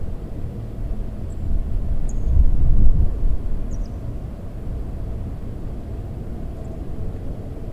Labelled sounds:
Song Thrush (Turdus philomelos)
- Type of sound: aberrant, nocturnal flight call
- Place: Wolfenbüttel, Niedersachsen, Germany
- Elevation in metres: 90
- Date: 2021-09-28 04:11